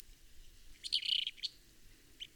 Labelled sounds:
Wilson's Plover (Charadrius wilsonia)
- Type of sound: call
- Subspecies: beldingi
- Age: adult
- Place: Paredones, Ahome, Sinaloa, Mexico
- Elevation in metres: 0
- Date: 2020-07-06 08:30